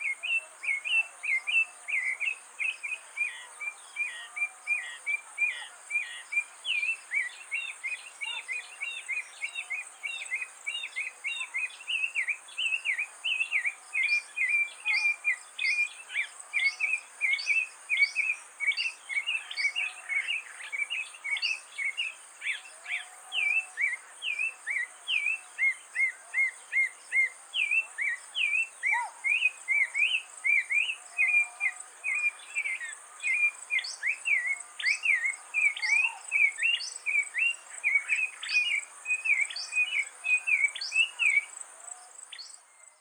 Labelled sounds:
African Thrush (Turdus pelios)
- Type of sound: song